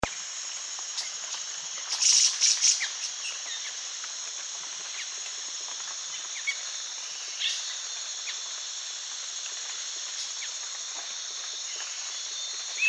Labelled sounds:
Streaked Bulbul (Ixos malaccensis)
- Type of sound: call
- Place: Danum Valley Field Centre, Danum Valley, Sabah, Borneo, Malaysia
- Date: 2017-02-17 15:45